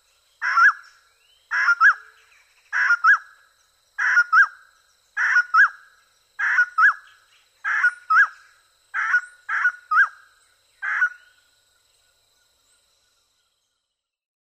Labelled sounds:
Buffy-crowned Wood Partridge (Dendrortyx leucophrys)
- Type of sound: song